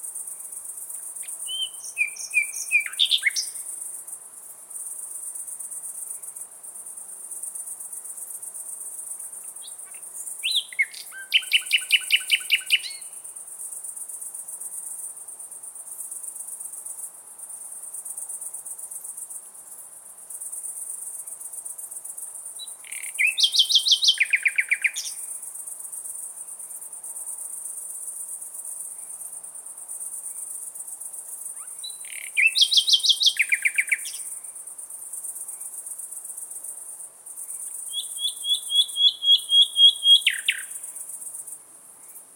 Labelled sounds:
Common Nightingale (Luscinia megarhynchos)
- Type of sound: song